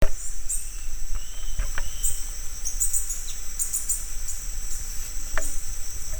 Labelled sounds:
Opal-rumped Tanager (Tangara velia)
- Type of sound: call
- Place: Ramal Seringal Cachoeira, Xapuri, Acre, Brazil
- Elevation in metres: 260
- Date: 2013-06-24 07:00